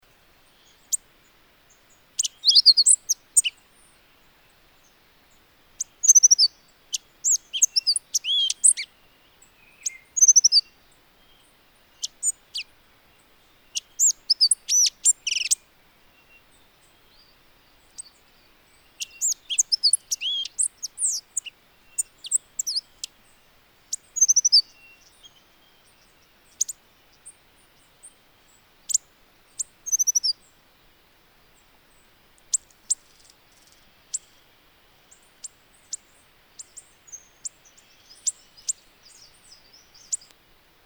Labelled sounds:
Red-hooded Tanager (Piranga rubriceps)
- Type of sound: song
- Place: San Andres-Jimbura road, Cordillera Las Lagunillas, Zamora-Chinchipe, Ecuador
- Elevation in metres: 2200
- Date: 2012-04-10 06:30
- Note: natural vocalization; song from a male perched on the top of a tall emergent tree in short stature forest., with a female bird perched nearby